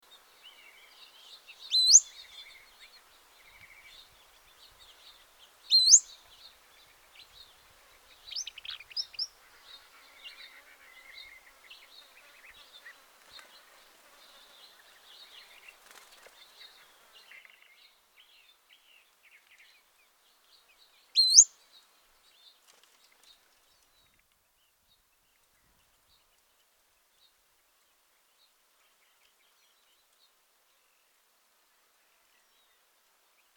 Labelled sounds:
Pacific-slope Flycatcher (Empidonax difficilis)
- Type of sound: call
- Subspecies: insulicola
- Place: Prisoner's Harbor, Santa Cruz Island, Santa Barbara Co., California, United States
- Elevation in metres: 0
- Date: 2015-05-04 11:26